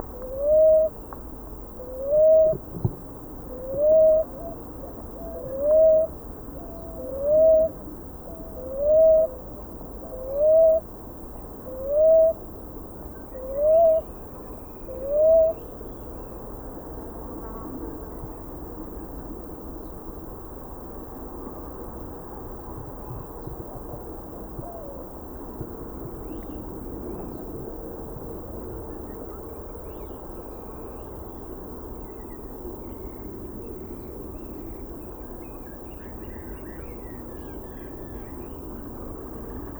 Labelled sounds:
Common Ground Dove (Columbina passerina)
- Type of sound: song
- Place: Santo Tomás Mazaltepec, San Andrés Zautla, Oaxaca, Mexico
- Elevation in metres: 1700
- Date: 2023-06-27 07:53